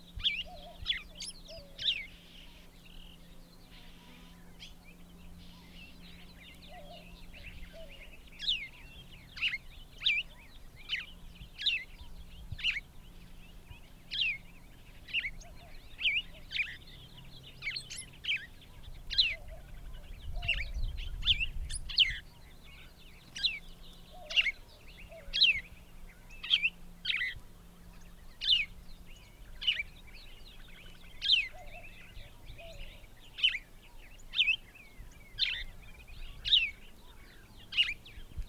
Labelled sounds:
Grey Vireo (Vireo vicinior)
- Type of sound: song